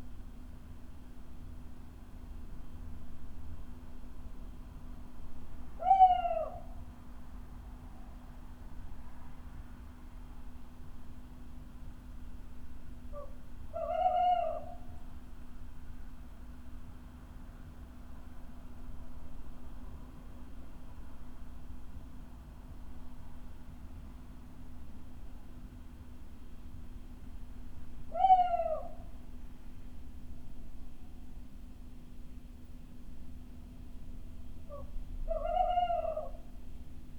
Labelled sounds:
Tawny Owl (Strix aluco)
- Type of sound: song